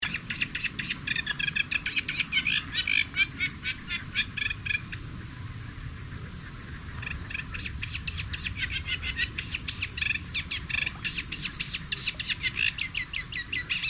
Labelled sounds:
Eurasian Reed Warbler (Acrocephalus scirpaceus)
- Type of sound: song
- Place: Saulgé, Vienne, Aquitaine-Limousin-Poitou-Charentes, France
- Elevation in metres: 120
- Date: 2016-06-06 10:30